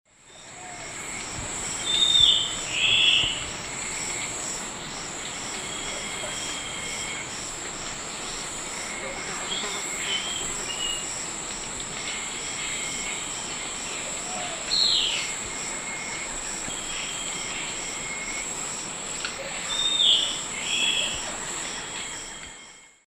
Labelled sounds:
Black-spotted Bare-eye (Phlegopsis nigromaculata)
- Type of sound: song
- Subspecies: nigromaculata
- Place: Sucumbíos: 'Sacha Lodge', n bank Río Napo, Ecuador
- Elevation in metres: 220